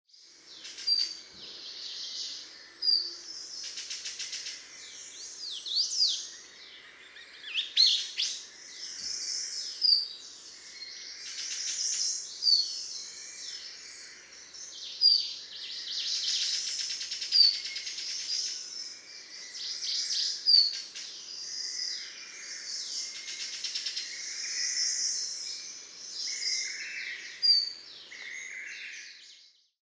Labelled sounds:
Ijima's Leaf Warbler (Phylloscopus ijimae)